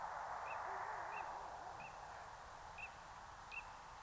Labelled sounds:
Eurasian Teal (Anas crecca)
- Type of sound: nocturnal flight call
- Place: Arrondissement de la Rochelle (near Saint-Xandre), Charente-Maritime, Nouvelle-Aquitaine, France
- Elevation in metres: 10
- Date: 2023-01-31 20:30